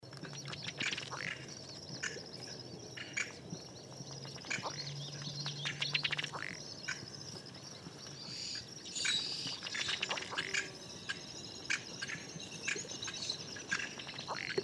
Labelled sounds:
Ruddy Duck (Oxyura jamaicensis)
- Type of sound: display song
- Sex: male
- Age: adult
- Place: Ruby Lake National Wildlife Refuge, Elko County, Nevada, United States
- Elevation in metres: 1800
- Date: 2018-06-10 11:13
- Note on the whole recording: wind and loud blackbirds hamper the recording